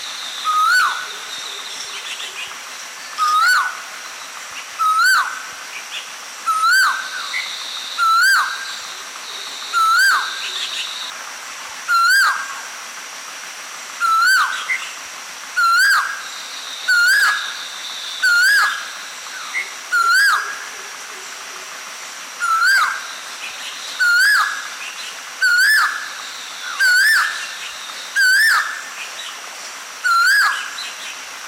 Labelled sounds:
Asian Koel (Eudynamys scolopaceus)
- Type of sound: song
- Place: Kudawa, Sinharaja, Sri Lanka
- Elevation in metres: 300
- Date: 2007-03-04 08:30
- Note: One male in lower storey at Kudawa bridge